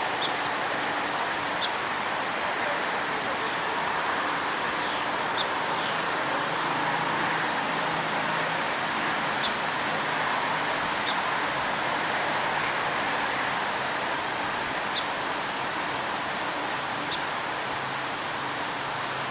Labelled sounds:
Song Sparrow (Melospiza melodia)